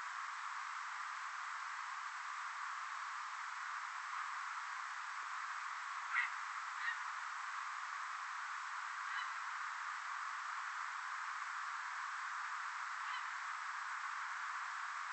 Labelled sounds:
Grey Heron (Ardea cinerea)
- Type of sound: flight call